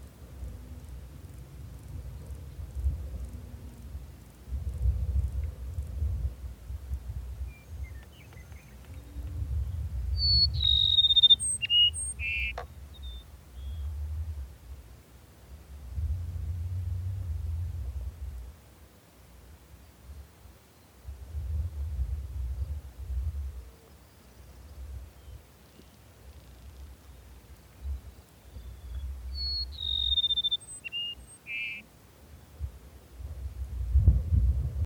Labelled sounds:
Cassin's Sparrow (Peucaea cassinii)
- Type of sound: song